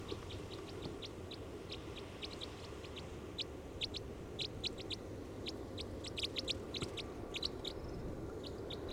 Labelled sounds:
Red Crossbill (Loxia curvirostra)
- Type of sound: flight call
- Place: Carolles, Manche, Normandie, France
- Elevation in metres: 50
- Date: 2021-09-28 11:00